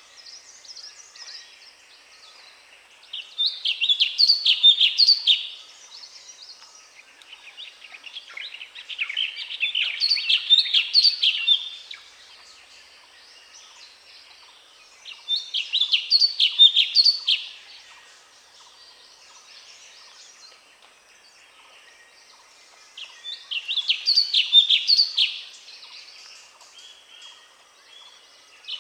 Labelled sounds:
Orange-bellied Leafbird (Chloropsis hardwickii)
- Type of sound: song